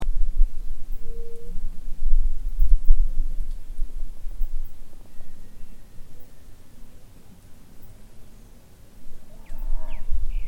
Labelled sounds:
White-tipped Dove (Leptotila verreauxi)
- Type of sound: call
- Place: Santa Fé de Antioquia, Antioquia, Colombia
- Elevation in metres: 800
- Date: 2017-06-25 08:30
- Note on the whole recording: Heard in forest edge of dry forest. Recording distance was probably 40 meters